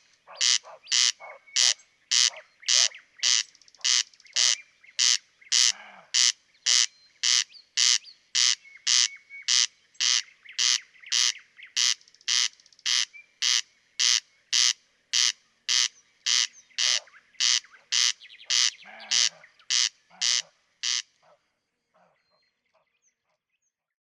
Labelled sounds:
Corn Crake (Crex crex)
- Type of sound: song